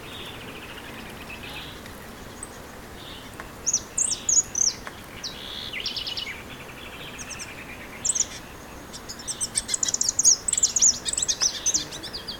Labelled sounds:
Saffron Finch (Sicalis flaveola)
- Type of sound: song